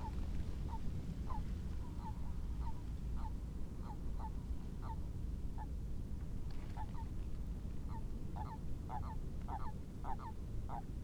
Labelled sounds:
Common Toad (Bufo bufo)
- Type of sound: advertisement call